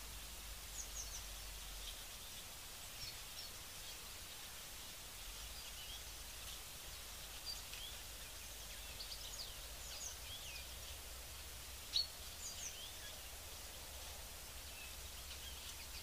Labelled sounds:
Common Linnet (Linaria cannabina)